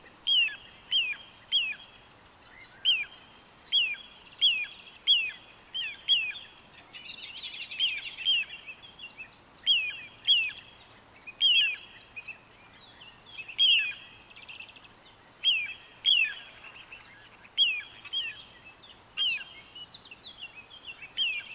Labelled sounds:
Little Ringed Plover (Charadrius dubius)
- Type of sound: call
- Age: adult
- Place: Cártama (Cortijo Ratón), Spain
- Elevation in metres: 30
- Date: 2022-06-14 10:00